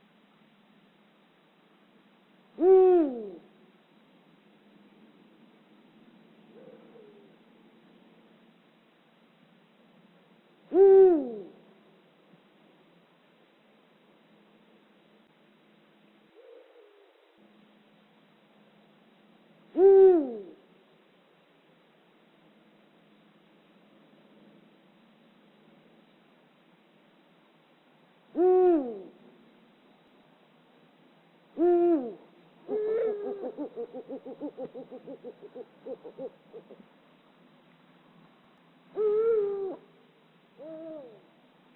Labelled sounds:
Eurasian Eagle-Owl (Bubo bubo)